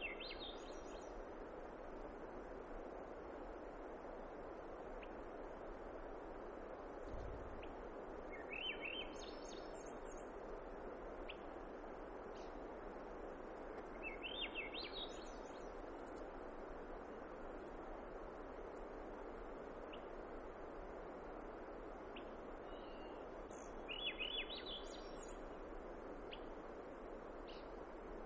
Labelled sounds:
Swainson's Thrush (Catharus ustulatus)
- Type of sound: song